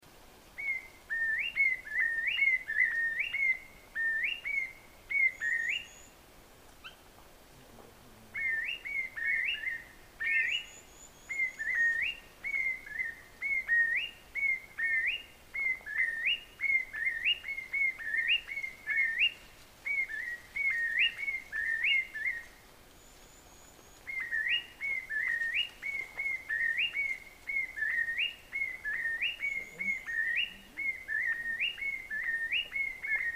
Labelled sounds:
Mount Victoria Babax (Pterorhinus woodi)
- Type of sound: song
- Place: Mount Victoria, Myanmar
- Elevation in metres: 2500
- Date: 2011-01-15 11:00